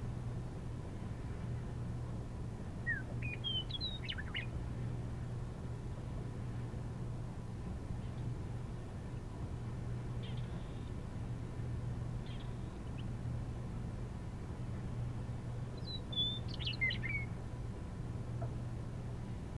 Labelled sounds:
Western Meadowlark (Sturnella neglecta)
- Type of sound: song